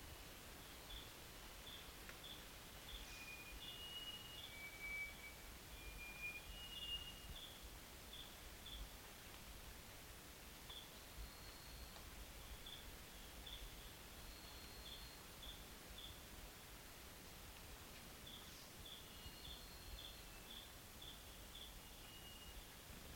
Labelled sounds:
Chestnut-breasted Wren (Cyphorhinus thoracicus)
- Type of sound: song